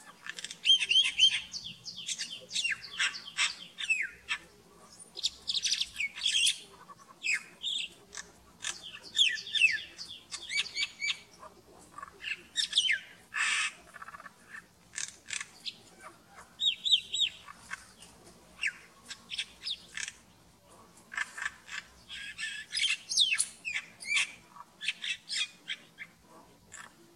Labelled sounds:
Common Myna (Acridotheres tristis)
- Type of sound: call